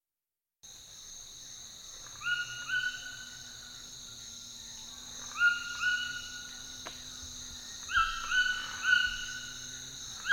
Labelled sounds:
White-throated Toucan (Ramphastos tucanus)
- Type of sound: song
- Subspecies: cuvieri
- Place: PNN Chiribiquete, Solano, Caquetá, Colombia
- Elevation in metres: 350
- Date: 1999-01-06